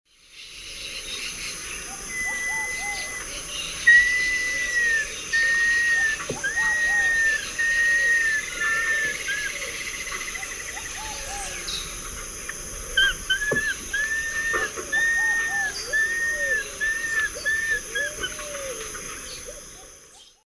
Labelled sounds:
Long-billed Woodcreeper (Nasica longirostris)
- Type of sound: call, song
- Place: Orellana: 'Yuturi Lodge', s-bank Río Napo, Ecuador
- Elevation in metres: 220